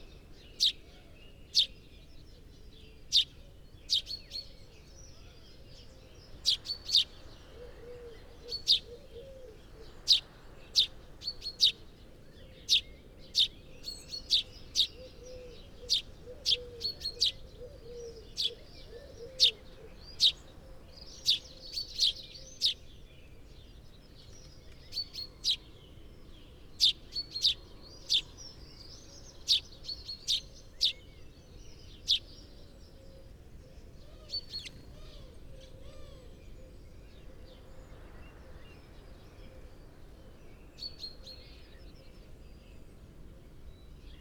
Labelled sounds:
Eurasian Tree Sparrow (Passer montanus)
- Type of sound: call